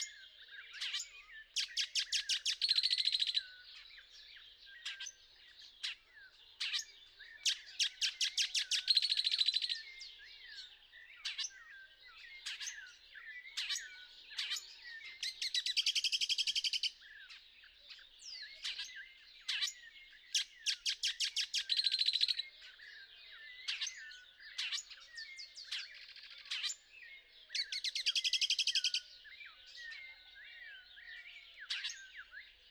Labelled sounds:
White-throated Towhee (Melozone albicollis)
- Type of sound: song